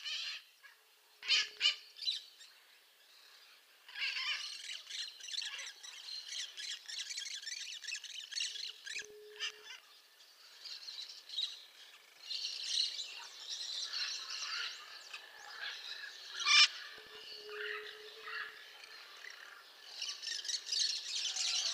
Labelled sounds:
Mitred Parakeet (Psittacara mitratus)
- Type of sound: call